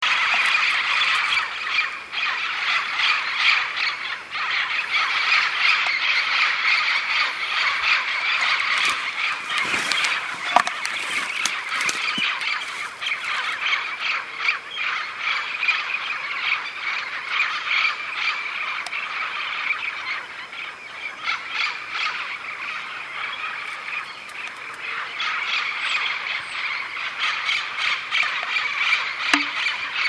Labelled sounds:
Vinaceous-breasted Amazon (Amazona vinacea)
- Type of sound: call, flight call
- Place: Palma Sola, Santa Catarina, Brazil
- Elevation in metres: 850
- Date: 2013-06-13 07:30